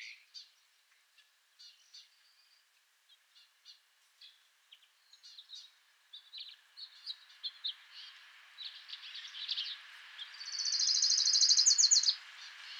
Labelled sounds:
Lucy's Warbler (Leiothlypis luciae)
- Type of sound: song